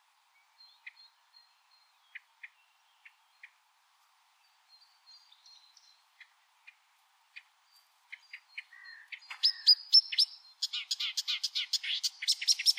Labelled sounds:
Marsh Warbler (Acrocephalus palustris)
- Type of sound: song